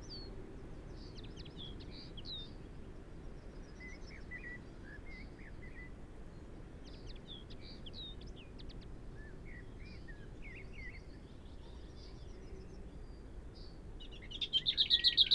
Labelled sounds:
Lesser Whitethroat (Curruca curruca)
- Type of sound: song